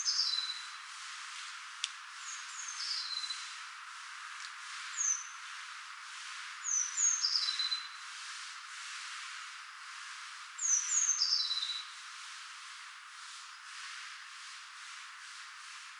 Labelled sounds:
Eurasian Blue Tit (Cyanistes caeruleus)
- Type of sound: song